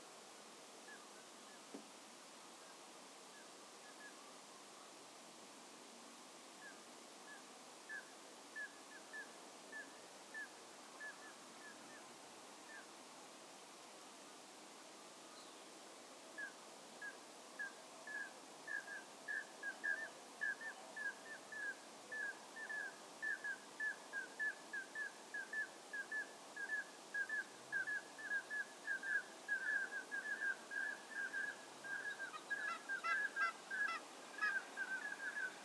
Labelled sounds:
Common Scoter (Melanitta nigra)